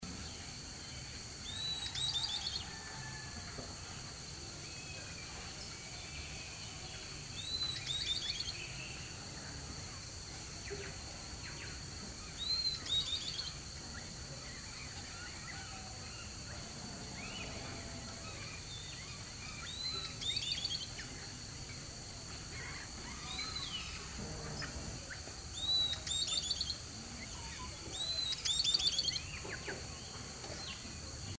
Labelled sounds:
Southern Beardless Tyrannulet (Camptostoma obsoletum)
- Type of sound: song
- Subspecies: olivaceum
- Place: Finca San Jorge, Morelia/Caquetá, Colombia
- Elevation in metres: 240
- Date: 2021-03-07 08:30